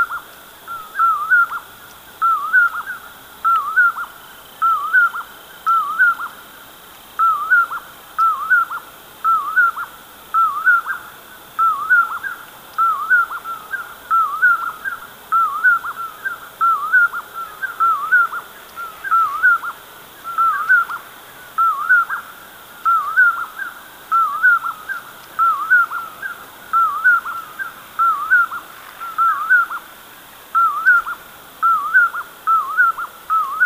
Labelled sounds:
Common Poorwill (Phalaenoptilus nuttallii)
- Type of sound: song